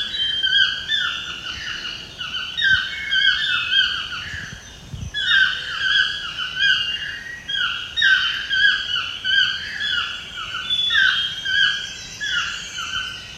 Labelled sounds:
Yellow-throated Toucan (Ramphastos ambiguus)
- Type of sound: song